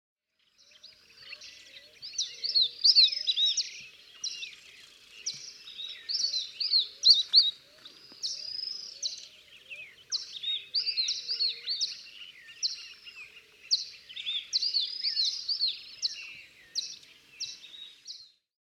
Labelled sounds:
Masked Gnatcatcher (Polioptila dumicola)
- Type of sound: song
- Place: Taco Pozo, Chaco, Argentina
- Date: 2013-10-22 07:00